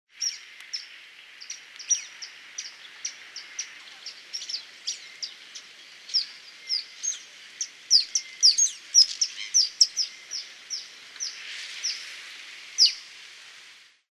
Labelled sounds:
Malachite Kingfisher (Corythornis cristatus)
- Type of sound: call
- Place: Serrekunda, Kanifing Municipal Council, Banjul, Gambia
- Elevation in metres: 0
- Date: 2018-06-26 17:30